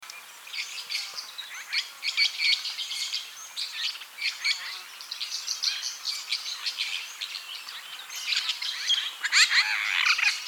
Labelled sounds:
Ashy Starling (Lamprotornis unicolor)
- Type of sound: song
- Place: nr Simba Lodge, Tarangire NP, Babati, Manyara Region, Tanzania
- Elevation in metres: 1000
- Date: 2017-10-29 10:52